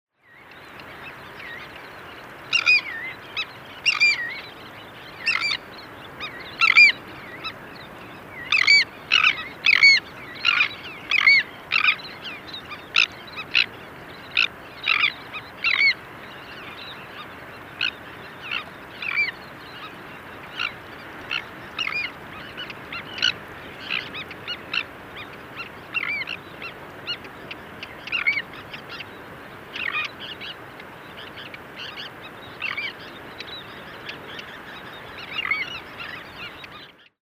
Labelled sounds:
Elegant Tern (Thalasseus elegans)
- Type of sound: flight call
- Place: Tijuana Slough NWR, trail from south end of 5th street, Imperial Beach, California, United States
- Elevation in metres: 0
- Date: 2015-04-21 08:25
- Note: one circling over estuary